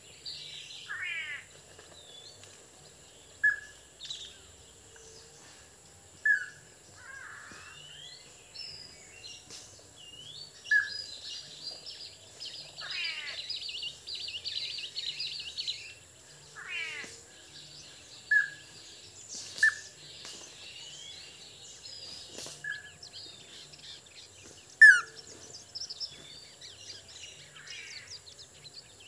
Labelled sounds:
Lance-tailed Manakin (Chiroxiphia lanceolata)